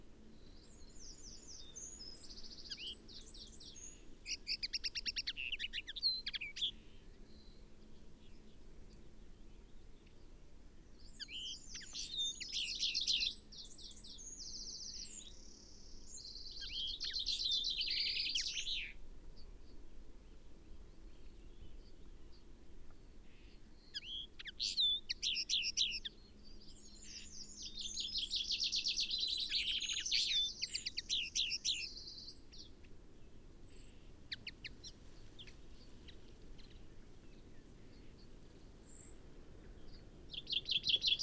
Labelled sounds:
Common Linnet (Linaria cannabina)
- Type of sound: flight call, song
- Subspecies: cannabina
- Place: Ryedale District, (near Helperthorpe), North Yorkshire, England, United Kingdom
- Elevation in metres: 80
- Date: 2020-06-04 06:08